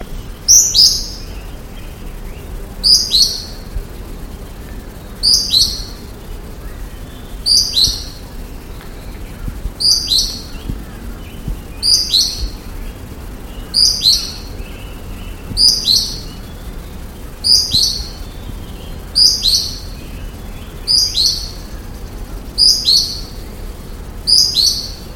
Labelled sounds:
Hodgson's Hawk-Cuckoo (Hierococcyx nisicolor)
- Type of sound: song
- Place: Hong Kong, China
- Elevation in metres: 200
- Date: 2020-05-03 15:00